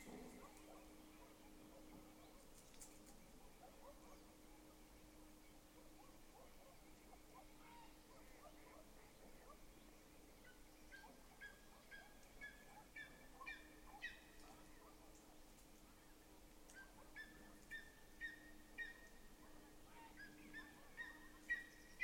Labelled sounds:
Greater Spotted Eagle (Clanga clanga)
- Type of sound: call